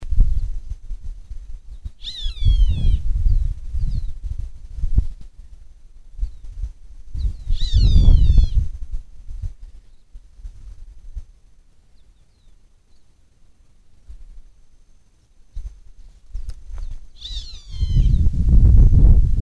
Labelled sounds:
Roadside Hawk (Rupornis magnirostris)
- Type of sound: alarm call
- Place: Izabal, Guatemala
- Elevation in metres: 38
- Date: 2009-05-07